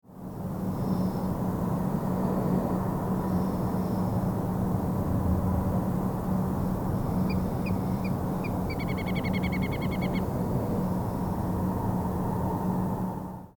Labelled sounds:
Little Grebe (Tachybaptus ruficollis)
- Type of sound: flight call, nocturnal flight call
- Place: Helsinki, Helsinki, Uusimaa, Finland
- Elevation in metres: 40
- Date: 2019-07-29 23:32
- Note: Is this Little Grebe or Whimbrel? Little Grebe is is much rarer, although this year there may have been Little Grebes nesting nearby